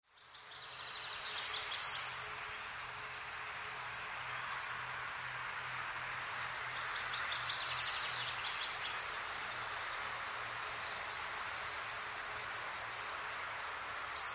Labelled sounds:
Eurasian Blue Tit (Cyanistes caeruleus)
- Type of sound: song
- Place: Tollsträsket, Kirkkonummi, Uusimaa, Finland
- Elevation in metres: 10
- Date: 2013-05-09 13:12
- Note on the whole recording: habitat: birch forest near reed